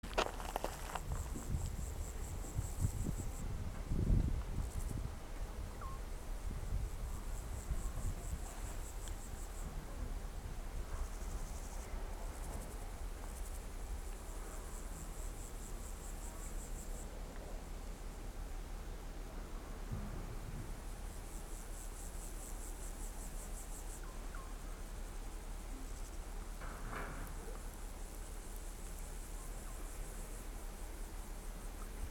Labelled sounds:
Northern Raven (Corvus corax)
- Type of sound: imitation Otus scops!
- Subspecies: kamtschaticus
- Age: adult
- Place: Khonuu, Momskiy Natsional'nyy Ulus, Respublika Sakha (Yakutiya), Russian Federation
- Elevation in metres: 200
- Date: 2021-07-23 08:00
- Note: 5 sec